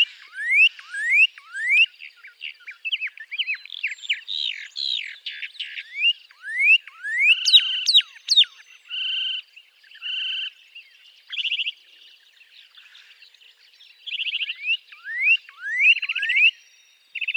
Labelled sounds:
Pyrrhuloxia (Cardinalis sinuatus)
- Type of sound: song